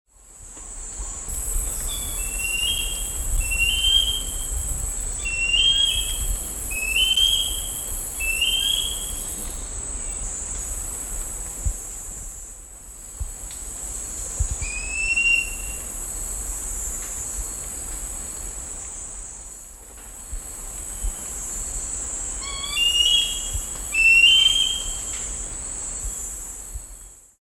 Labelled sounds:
Semiplumbeous Hawk (Leucopternis semiplumbeus)
- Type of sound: call, song
- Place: Esmeraldas: San Miguel, Río Cayapas, Ecuador
- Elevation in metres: 70
- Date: 1996-12-13
- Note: Moore et al. 2013: Bird Sounds of Ecuador DVD Perched. Intervals shortened